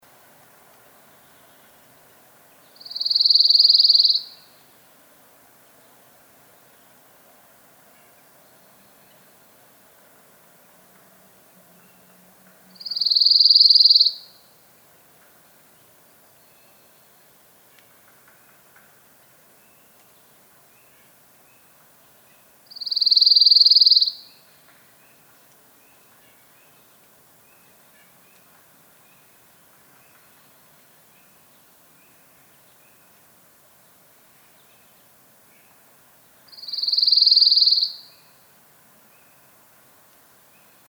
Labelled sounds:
Pine Warbler (Setophaga pinus)
- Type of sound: song
- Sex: male
- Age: adult
- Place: Lancy Brook Wetlands Brookline / Mason, Hillsborough County, New Hampshire, United States
- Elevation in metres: 110
- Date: 2020-04-26 11:00